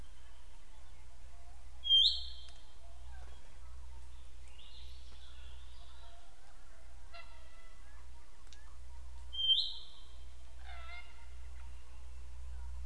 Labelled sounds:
Rufous Whistler (Pachycephala rufiventris)
- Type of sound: call
- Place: K08, Kakadu, West Arnhem Shire, Northern Territory, Australia
- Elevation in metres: 40
- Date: 2018-05-03 06:50